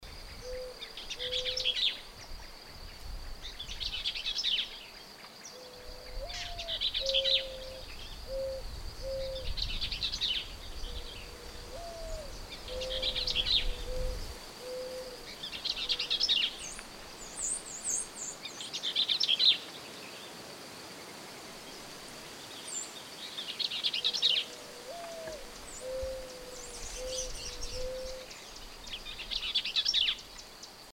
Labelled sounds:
Bell's Vireo (Vireo bellii)
- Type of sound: song
- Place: Mesquite Wash, Beeline Highway, Maricopa County, Arizona, United States
- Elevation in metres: 650
- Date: 2014-07-03 09:09